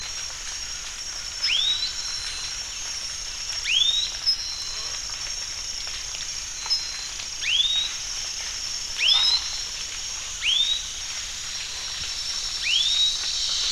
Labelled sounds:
Long-tailed Tyrant (Colonia colonus)
- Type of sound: call
- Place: Carajás, Aguas Claras area, Pará, Brazil
- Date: 2005-01-20 06:15
- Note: ID certainty 90%. (Archiv. tape 356 side B track 6 seq. A)